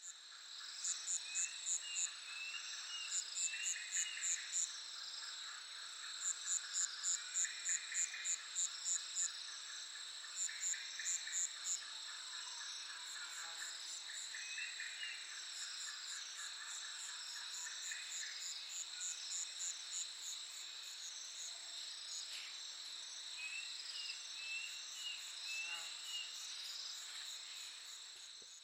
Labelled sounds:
Klaas's Cuckoo (Chrysococcyx klaas)
- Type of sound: song
- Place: Forêt d'Ebogo, Nyong-et-So, Cameroon
- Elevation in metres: 650
- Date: 2015-10-18 10:00